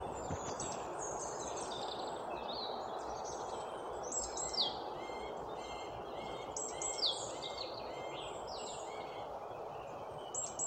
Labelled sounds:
Middle Spotted Woodpecker (Dendrocoptes medius)
- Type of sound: song
- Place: Kupina, Općina Oprisavci, Brodsko-posavska županija, Croatia
- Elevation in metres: 80
- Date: 2021-03-14 07:30